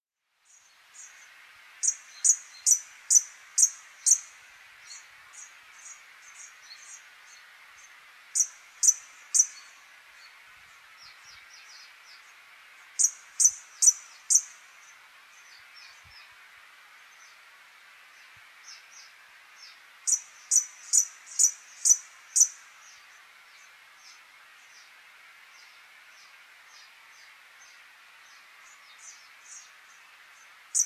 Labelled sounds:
Sparkling Violetear (Colibri coruscans)
- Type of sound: song
- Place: Los Frailes area, Merida 3000 -, Venezuela
- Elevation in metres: 3100
- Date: 2007-08-08 17:00